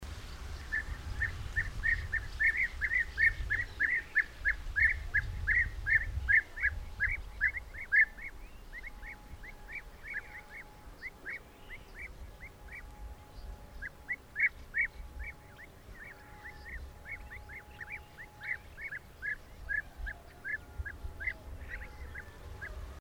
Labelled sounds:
European Bee-eater (Merops apiaster)
- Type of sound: flight call
- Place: Biebrza National Park (near Gugny), Podlaskie Voivodeship, Poland
- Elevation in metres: 110
- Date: 2014-07-30 06:30
- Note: habitat: agricultural landscape